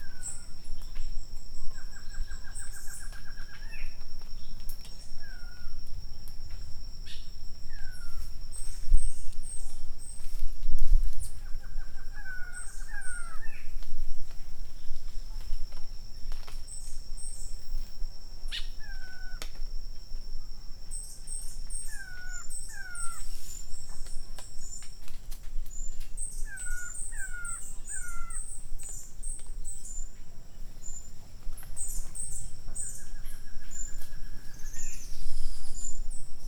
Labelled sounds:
Black-crowned Antshrike (Thamnophilus atrinucha)
- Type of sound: song